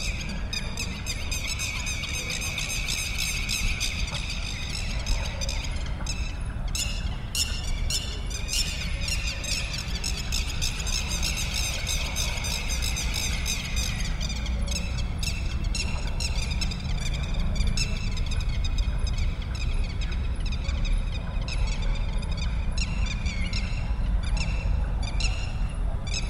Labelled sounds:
Red-wattled Lapwing (Vanellus indicus)
- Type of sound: call